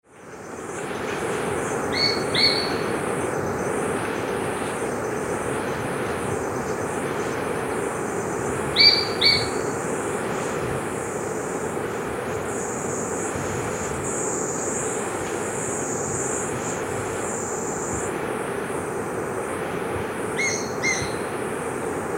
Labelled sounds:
Black-billed Treehunter (Thripadectes melanorhynchus)
- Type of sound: call
- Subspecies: melanorhynchus
- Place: Morona-Santiago: between Macas and General Proaño, Ecuador
- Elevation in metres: 1280
- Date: 1997-03-16 13:05